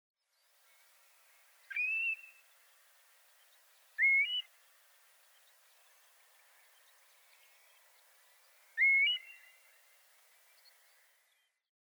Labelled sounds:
Long-billed Curlew (Numenius americanus)
- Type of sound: call
- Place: Dillon, Beaverhead County, Montana, United States
- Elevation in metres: 1600
- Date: 2011-06-05 07:30
- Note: grasslands